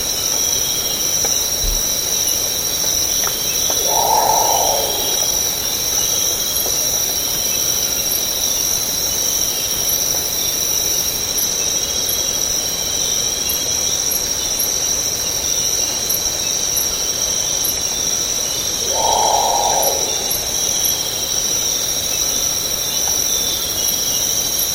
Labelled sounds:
Great Potoo (Nyctibius grandis)
- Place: Villagarzón, Putumayo, Colombia
- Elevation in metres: 325
- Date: 2021-09-26 02:31